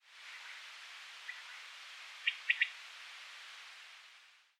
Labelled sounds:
Common Quail (Coturnix coturnix)
- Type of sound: nocturnal flight call
- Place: Abcoude, De Ronde Venen, Utrecht, Netherlands
- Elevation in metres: 0
- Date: 2020-06-17 03:30